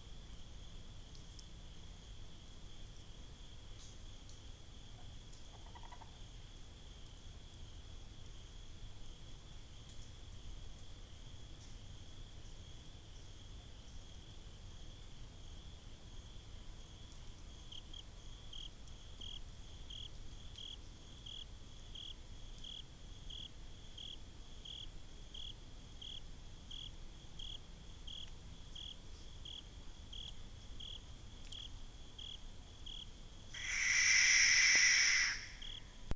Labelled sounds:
Australian Masked Owl (Tyto novaehollandiae)